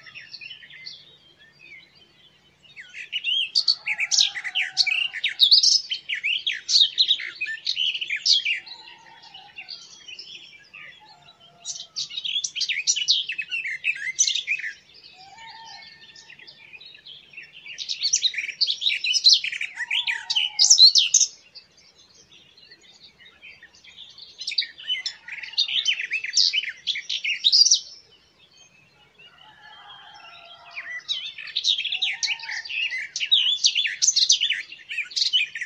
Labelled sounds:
Garden Warbler (Sylvia borin)
- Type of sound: song